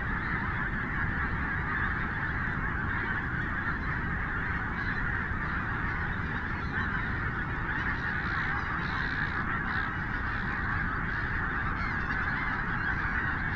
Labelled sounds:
Pink-footed Goose (Anser brachyrhynchus)